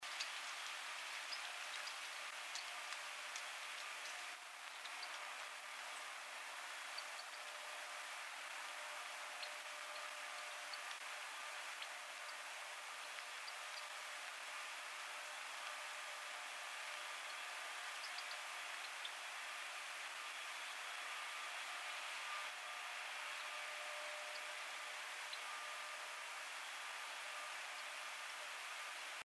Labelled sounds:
White-throated Tyrannulet (Mecocerculus leucophrys)
- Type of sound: call
- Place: 1km W Laguna Papallacta, Napo, Ecuador
- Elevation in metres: 3580
- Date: 1997-08-05 12:45
- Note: Natural call from bird in a small mixed flock 3-4m up in elfin forest